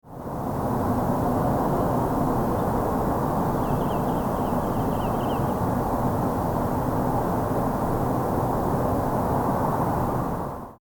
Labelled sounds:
Wood Sandpiper (Tringa glareola)
- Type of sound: nocturnal flight call, song
- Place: Pihlajamäki, Helsinki, Uusimaa, Finland
- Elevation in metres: 40
- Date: 2020-05-17 23:36